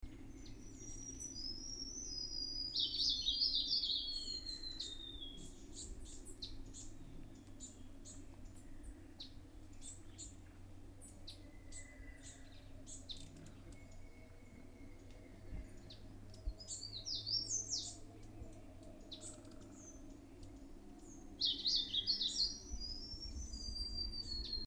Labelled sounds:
Blackish-blue Seedeater (Amaurospiza moesta)
- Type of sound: song
- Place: Monte Alegre, Telêmaco Borba, Paraná, Brazil
- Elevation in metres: 850
- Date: 2012-07-31 07:00
- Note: FNJV 29634 - Casa da Floresta